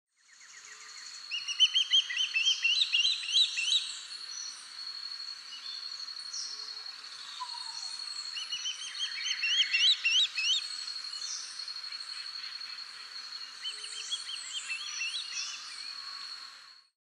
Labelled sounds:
Swallow-tailed Kite (Elanoides forficatus)
- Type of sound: call
- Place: Calilegua NP, Jujuy, Argentina
- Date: 2013-10-20 07:00